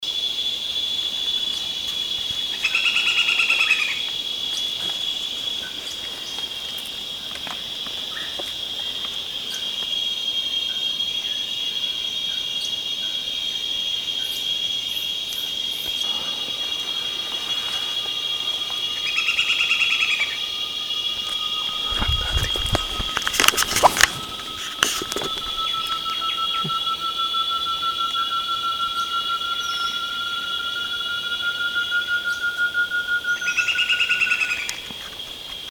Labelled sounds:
Hook-billed Kite (Chondrohierax uncinatus)
- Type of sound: call
- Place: Intervales State Park. Carmo road, Brazil
- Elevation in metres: 900
- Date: 2014-01-08 10:00